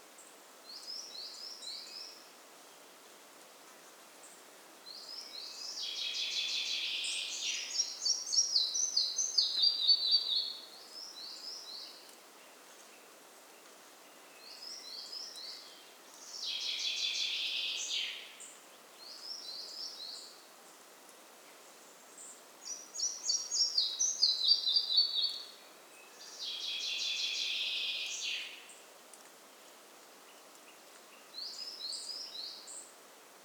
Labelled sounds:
Red-breasted Flycatcher (Ficedula parva)
- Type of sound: song